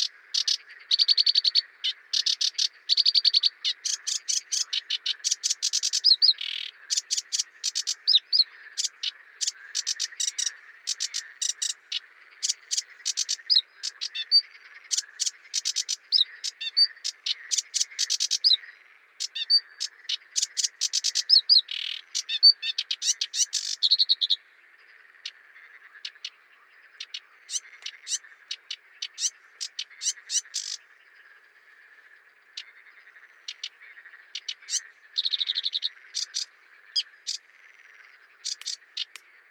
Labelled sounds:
Sedge Warbler (Acrocephalus schoenobaenus)
- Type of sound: song